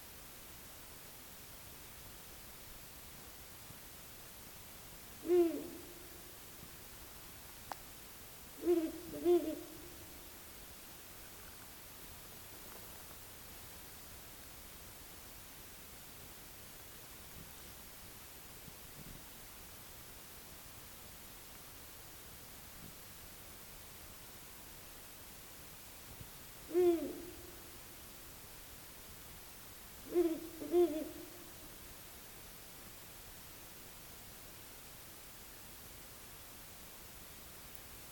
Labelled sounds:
Ural Owl (Strix uralensis)
- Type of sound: song